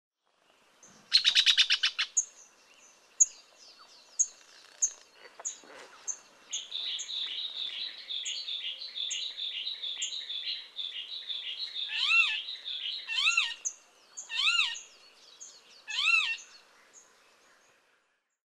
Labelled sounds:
Green-backed Woodpecker (Campethera cailliautii)
- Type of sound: call
- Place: Mutinondo Wilderness area, Northern Province, Zambia
- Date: 2016-09-14 07:30